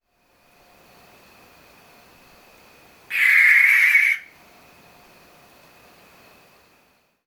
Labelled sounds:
Western Barn Owl (Tyto alba)
- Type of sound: call
- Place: Marjal dels Moros (Sagunt), Valencia, Comunidad Valenciana, Spain
- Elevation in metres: 0
- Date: 2020-06-09 00:56
- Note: Grabación realizada en las proximidades del nido, en un entorno de campos abandonados con árboles diseminados, cerca de una pequeña balsa de agua con carrizos y Tamarix